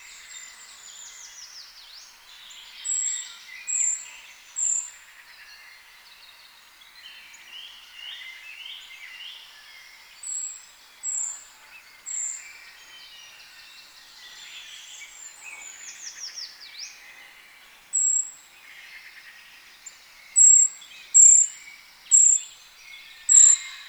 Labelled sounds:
Eurasian Treecreeper (Certhia familiaris)
- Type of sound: dawn song